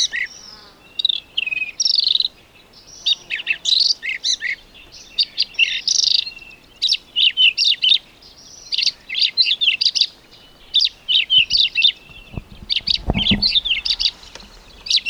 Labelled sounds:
Melodious Lark (Mirafra cheniana)